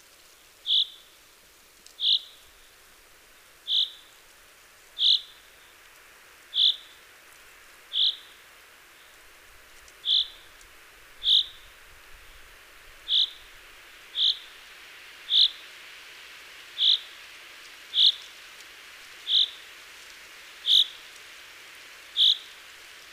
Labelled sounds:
Common Chaffinch (Fringilla coelebs)
- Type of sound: call